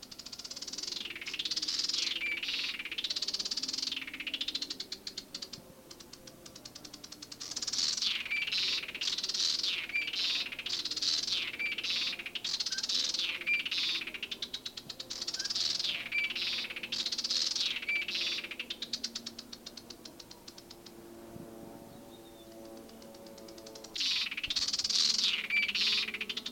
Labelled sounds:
Apolinar's Wren (Cistothorus apolinari)
- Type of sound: duet